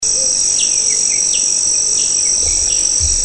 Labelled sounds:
Golden Greenbul (Calyptocichla serinus)
- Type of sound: song
- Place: Atewa Range, Sagyimase, Ghana
- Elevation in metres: 400
- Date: 2010-03-10